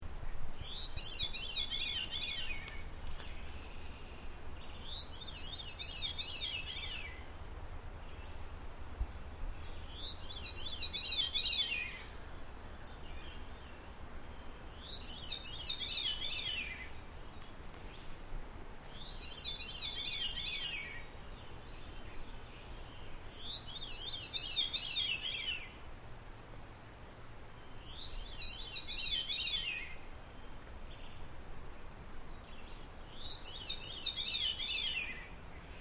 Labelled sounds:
Veery (Catharus fuscescens)
- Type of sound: song
- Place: Kent, Litchfield, Connecticut, United States
- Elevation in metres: 120
- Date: 2012-05-20 18:00
- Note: Singing from low branches in forest of mixed hardwood-hemlocks, 200 m from Housatonic River